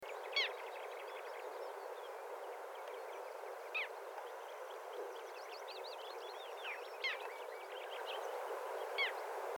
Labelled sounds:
Little Gull (Hydrocoloeus minutus)
- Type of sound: call
- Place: Dune reserve near Castricum, Noord-Holland, Netherlands
- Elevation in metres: 0
- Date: 2009-04-23 08:15
- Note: Strong migration of Little Gulls this morning, these calls come from a group of 18 adult migrating birds. One ind.?